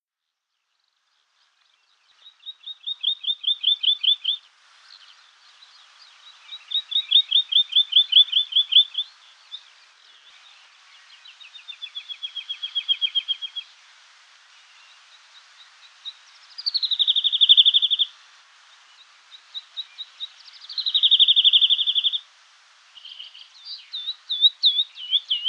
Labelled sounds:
Woodlark (Lullula arborea)
- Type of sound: song
- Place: Deelen, Ede, Gelderland, Netherlands
- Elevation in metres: 80
- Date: 2019-04-28 10:33